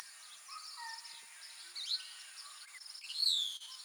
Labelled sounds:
Thick-billed Kingbird (Tyrannus crassirostris)
- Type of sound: call
- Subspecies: pompalis
- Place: El Fuerte, Sinaloa, Mexico
- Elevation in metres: 130
- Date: 2019-08-18 11:00